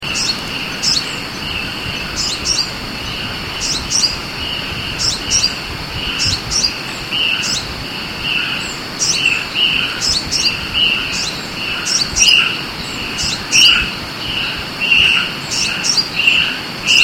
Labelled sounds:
Flaming Sunbird (Aethopyga flagrans)
- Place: Hamut Camp #2, Baliuag, Sierra Madre Mountains, Luzon, Philippines
- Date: 2009-05-13 15:00